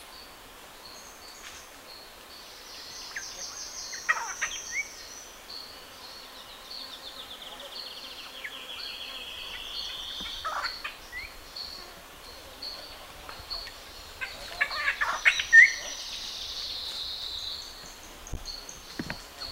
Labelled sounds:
Lesser Vasa Parrot (Coracopsis nigra)
- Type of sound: song